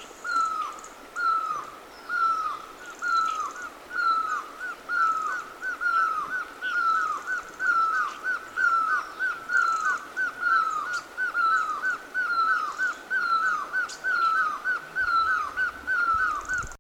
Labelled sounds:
Great Barbet (Psilopogon virens)
- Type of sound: song